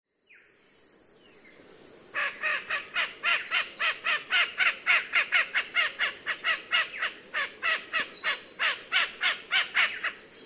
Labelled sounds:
Mao (Gymnomyza samoensis)
- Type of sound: alarm call
- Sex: female
- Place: Upolu, Lake Lanoto'o, Western Samoa
- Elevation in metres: 650
- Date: 2012-07-06 07:52
- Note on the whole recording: same bird as XC 110430 Female bird reacting on team of scientists entering breeding territory